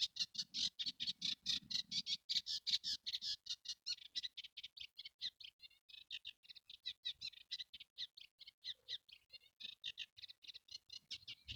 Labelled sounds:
Eurasian Reed Warbler (Acrocephalus scirpaceus)
- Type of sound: song